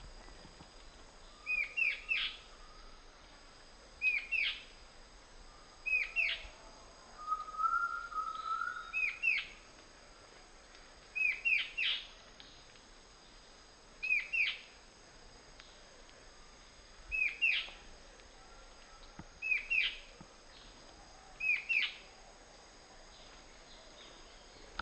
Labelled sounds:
Rondonia Warbling Antbird (Hypocnemis ochrogyna)
- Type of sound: subsong
- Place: Baures (near El Cafetal), Itenez, Beni Department, Bolivia
- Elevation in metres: 160
- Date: 2021-05-11 17:15